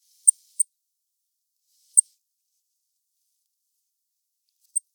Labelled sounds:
Savannah Sparrow (Passerculus sandwichensis)
- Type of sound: alarm call
- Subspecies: atratus
- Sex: male
- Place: Topolobampo, Ahome, Sinaloa, Mexico
- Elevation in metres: 40
- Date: 2020-04-14 08:00
- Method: field recording, in the hand
- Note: micrófono parabólico MA1Len 13" en Tascam DR-40X